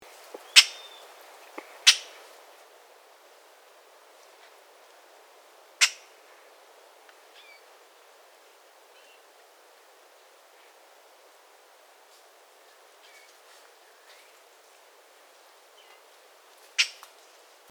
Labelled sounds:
Fasciated Wren (Campylorhynchus fasciatus)
- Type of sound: call
- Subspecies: pallescens
- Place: Jorupe reserve, east of Macará, Loja, Ecuador
- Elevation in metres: 600
- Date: 2007-12-17 12:00